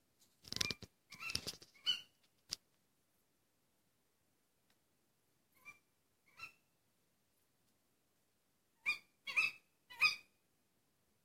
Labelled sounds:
Tawny Owl (Strix aluco)
- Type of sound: call
- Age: juvenile
- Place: Logonna-Daoulas, Finistère, Bretagne, France
- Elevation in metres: 20
- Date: 2015-08-30 04:00